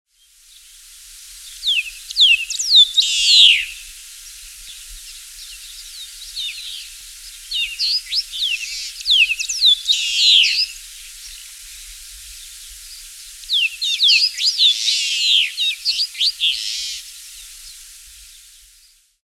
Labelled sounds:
Long-tailed Meadowlark (Leistes loyca)
- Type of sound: song
- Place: Puerto Madryn, Chubut, Argentina
- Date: 2003-11-29